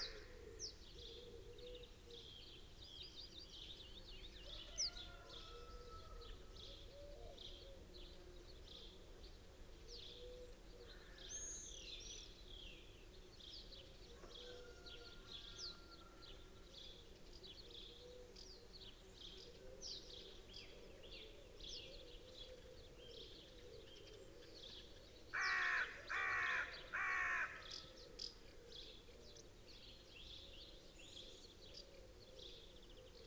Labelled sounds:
Common House Martin (Delichon urbicum)
- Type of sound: flight call